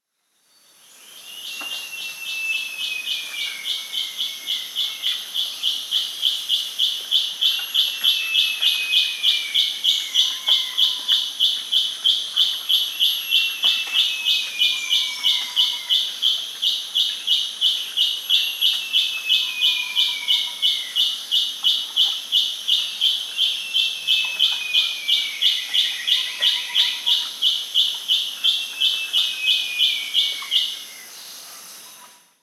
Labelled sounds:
Little Spiderhunter (Arachnothera longirostra)
- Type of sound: song
- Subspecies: cinireicollis
- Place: Entrance Road, Krung Ching Waterfall Station, Khao Luang National Park, Thailand
- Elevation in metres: 260
- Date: 2016-04-20 07:00